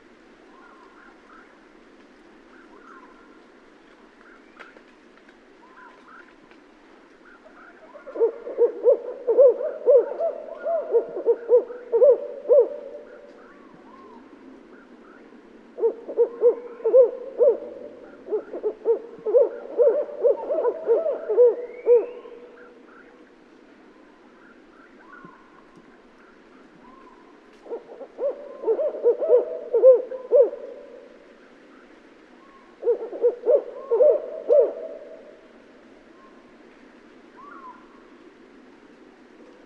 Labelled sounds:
Fulvous Owl (Strix fulvescens)
- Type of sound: song